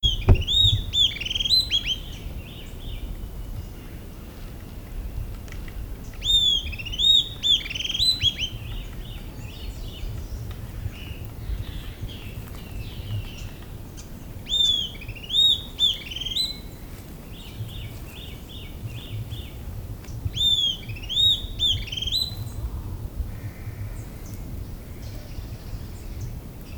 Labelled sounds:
Southern Antpipit (Corythopis delalandi)
- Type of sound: song
- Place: Botanical Garden UFJF (near Juiz de Fora), Juiz de Fora, Minas Gerais, Brazil
- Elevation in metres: 700
- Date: 2021-08-07 07:00